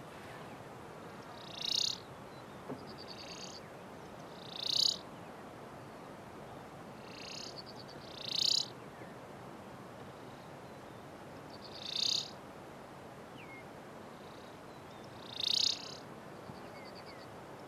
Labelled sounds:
Wailing Cisticola (Cisticola lais)
- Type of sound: call